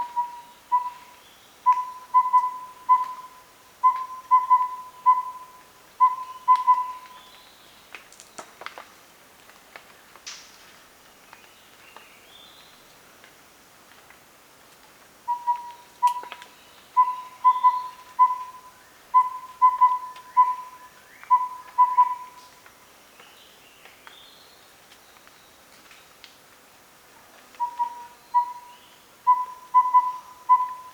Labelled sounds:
Collared Owlet (Taenioptynx brodiei)
- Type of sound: song